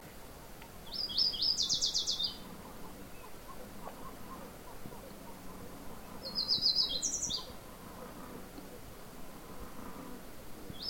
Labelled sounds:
American Yellow Warbler (Setophaga aestiva)
- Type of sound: song
- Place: Bosque del Apache NWR, Socorro county, NM. North seasonal rd, United States
- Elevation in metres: 1400
- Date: 2017-04-26 15:25
- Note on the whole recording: Sunny, light winds. Bird was in flooded area with dense stand of cottonwoods